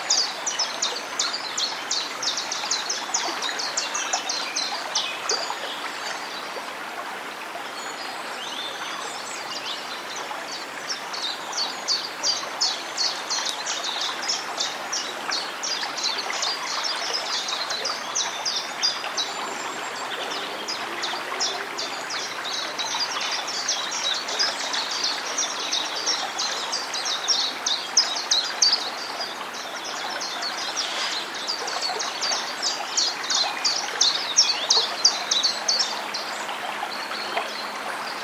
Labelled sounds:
Common Chiffchaff (Phylloscopus collybita)
- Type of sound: song